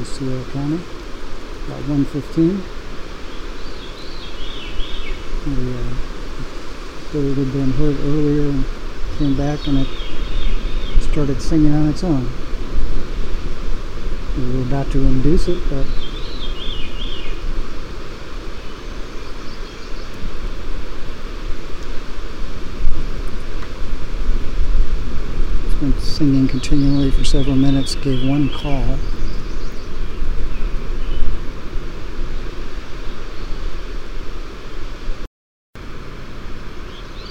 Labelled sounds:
Veery (Catharus fuscescens)